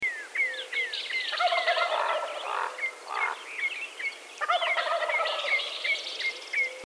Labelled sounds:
Wild Turkey (Meleagris gallopavo)
- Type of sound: call
- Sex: male
- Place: Horse Canyon, Las Animas Co., Colorado, United States
- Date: 2007-05-20 05:20